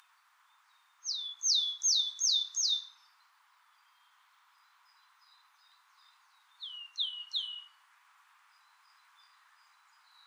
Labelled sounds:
Willow Tit (Poecile montanus)
- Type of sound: song
- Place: Oder-Spree (near Spreenhagen), Brandenburg, Germany
- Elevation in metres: 40
- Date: 2022-04-10 06:10